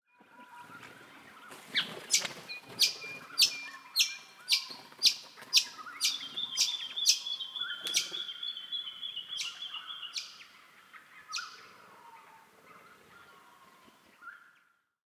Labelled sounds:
White-plumed Honeyeater (Ptilotula penicillata)
- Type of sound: call
- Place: The Pilliga, New South Wales, Australia
- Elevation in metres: 320
- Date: 2020-06-27 07:30